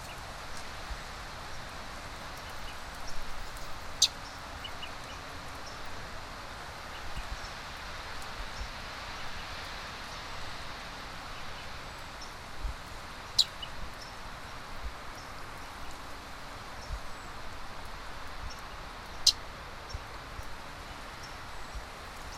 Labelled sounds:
Common Yellowthroat (Geothlypis trichas)